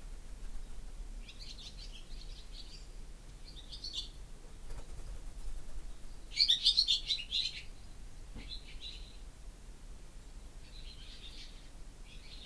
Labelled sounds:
Barn Swallow (Hirundo rustica)
- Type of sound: call